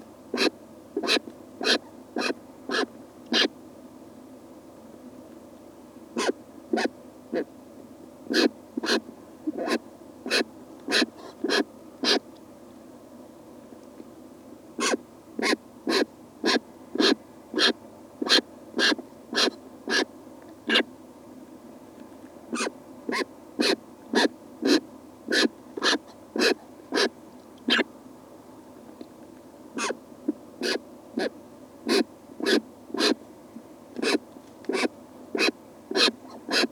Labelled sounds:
Snow Petrel (Pagodroma nivea)
- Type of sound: call